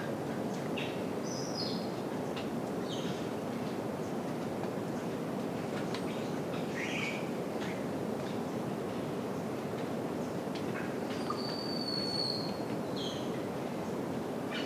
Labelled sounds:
Red-bellied Grackle (Hypopyrrhus pyrohypogaster)